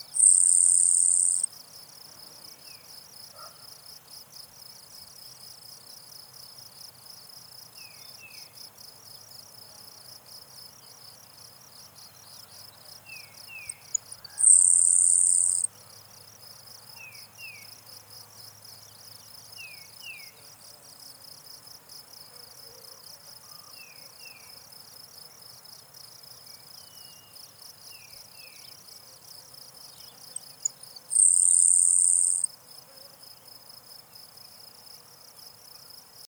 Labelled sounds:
Grasshopper Sparrow (Ammodramus savannarum)
- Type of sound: song